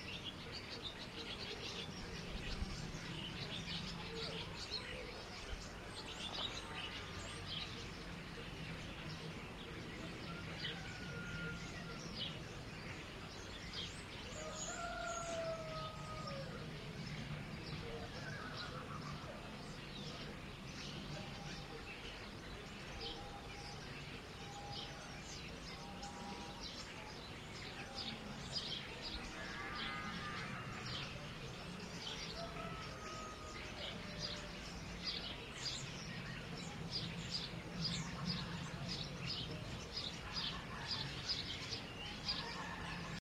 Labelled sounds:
Barn Swallow (Hirundo rustica)
- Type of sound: song